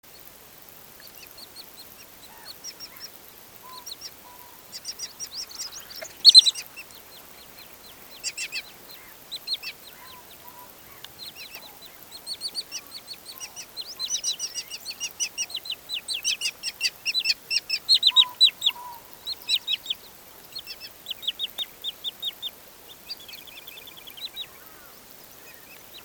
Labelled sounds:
Wood Sandpiper (Tringa glareola)
- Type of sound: call
- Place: Khasanskiy rayon, Primorskiy kray, Russian Federation
- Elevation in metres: 130
- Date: 2015-05-08 20:30